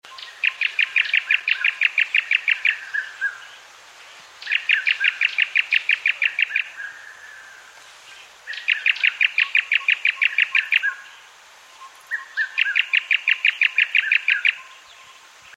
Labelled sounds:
Rudd's Apalis (Apalis ruddi)
- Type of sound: song
- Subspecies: fumosa
- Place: Cape Vidal, Isimangaliso Wetland Park, South Africa
- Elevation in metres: 40
- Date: 2010-01-06 12:34